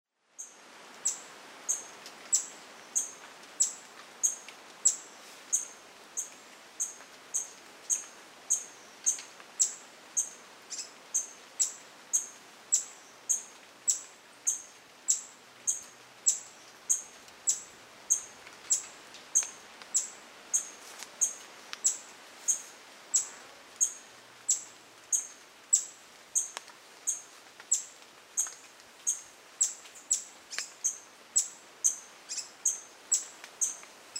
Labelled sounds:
Violet Sabrewing (Campylopterus hemileucurus)
- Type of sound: song
- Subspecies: mellitus
- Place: Monteverde, Puntarenas, Costa Rica
- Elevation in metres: 1530
- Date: 2010-02-20 09:39
- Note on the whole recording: Song from a male perched in the forest understory